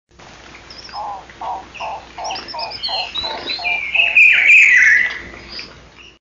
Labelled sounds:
Dark-billed Cuckoo (Coccyzus melacoryphus)
- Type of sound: song
- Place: Icapuí, Ceará State, Brazil
- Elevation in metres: 10
- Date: 2005-03-21